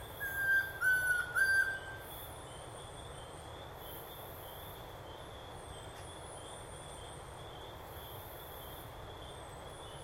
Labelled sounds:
Chestnut-crowned Antpitta (Grallaria ruficapilla)
- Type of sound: song